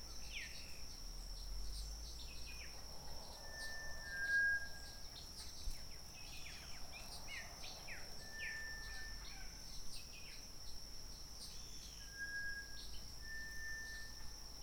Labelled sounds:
Cinereous Tinamou (Crypturellus cinereus)
- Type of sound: song